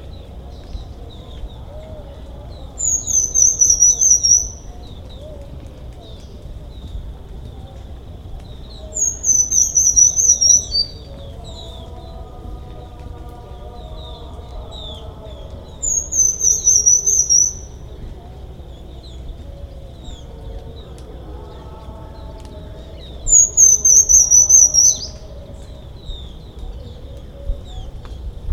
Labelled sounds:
Nepal Cupwing (Pnoepyga immaculata)
- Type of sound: song